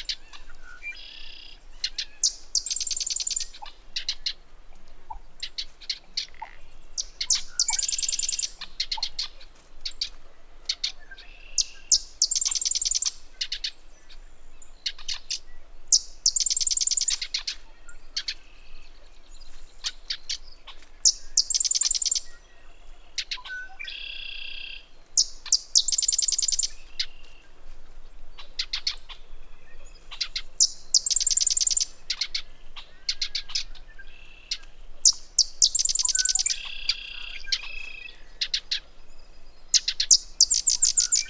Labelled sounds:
Sedge Wren (Cistothorus stellaris)